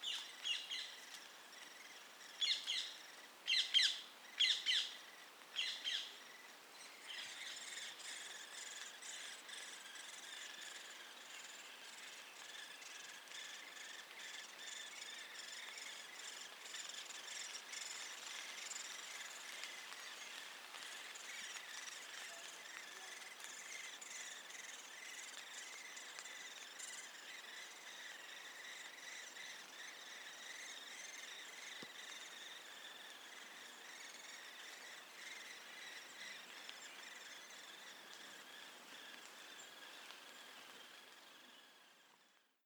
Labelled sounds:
Great Spotted Woodpecker (Dendrocopos major)
- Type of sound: begging call